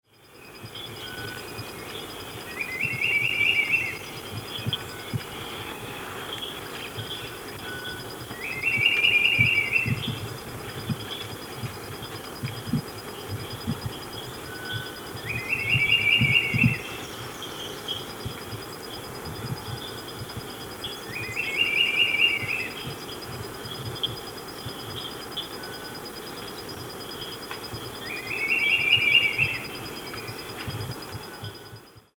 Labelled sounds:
Bright-rumped Attila (Attila spadiceus)
- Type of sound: call
- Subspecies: parambae
- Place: Pichincha: ridge between Río Mindo and Río Nambillo, 3 km SE Mindo, Ecuador
- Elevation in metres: 1600
- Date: 1995-11-05 08:20